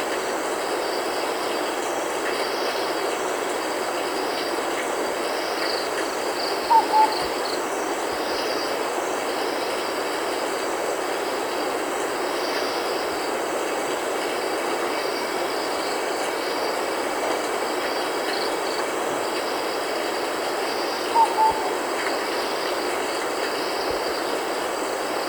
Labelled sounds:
Sulawesi Cuckoo (Cuculus crassirostris)
- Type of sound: song